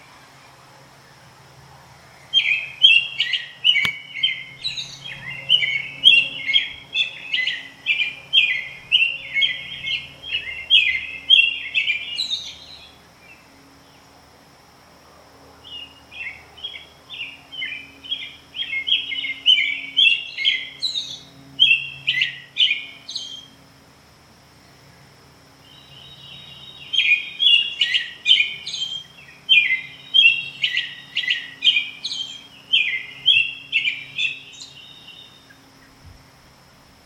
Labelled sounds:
American Robin (Turdus migratorius)
- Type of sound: song
- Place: Harrison Township (near Harrison), Hamilton County, Ohio, United States
- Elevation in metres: 200
- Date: 2022-05-24 15:22